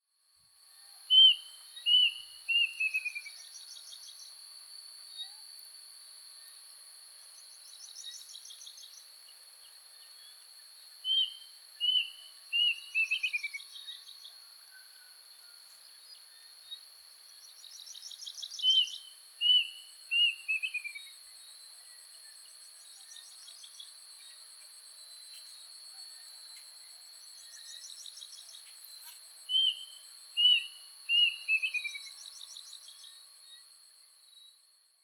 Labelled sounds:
Plaintive Cuckoo (Cacomantis merulinus)
- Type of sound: song
- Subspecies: querulus
- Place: That Luang (south), Vientiane Prefecture, Laos
- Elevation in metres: 170
- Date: 2021-06-14 07:45